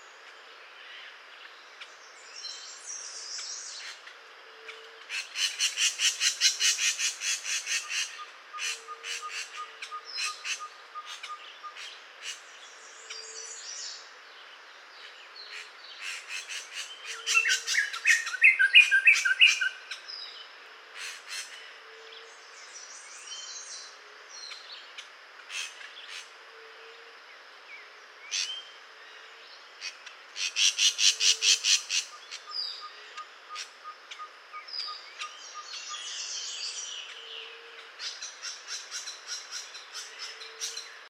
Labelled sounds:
Red-throated Ant Tanager (Habia fuscicauda)